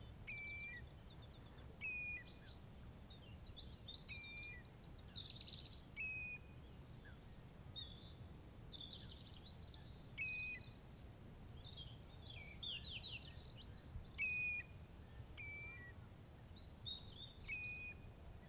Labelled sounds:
Common Redshank (Tringa totanus)
- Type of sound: call
- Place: Arrondissement de Saint-Nazaire (near Saint-Malo-de-Guersac), Loire-Atlantique, Pays de la Loire, France
- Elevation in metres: 0
- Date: 2023-04-16 19:40